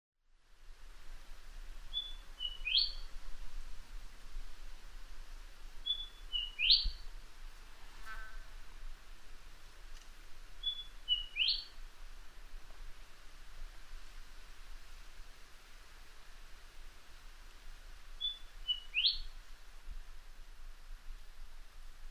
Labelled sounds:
Southern Scrub Robin (Drymodes brunneopygia)
- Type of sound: song
- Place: Ikara-Flinders Ranges National Park, South Australia, Australia
- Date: 2023-10-22 17:00